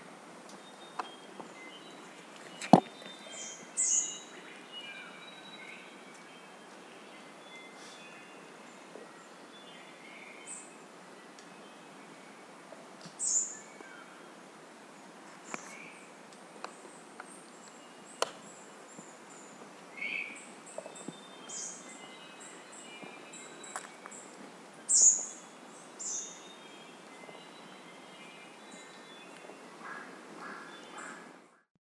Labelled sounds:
Ruddy-capped Nightingale-Thrush (Catharus frantzii)
- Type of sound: call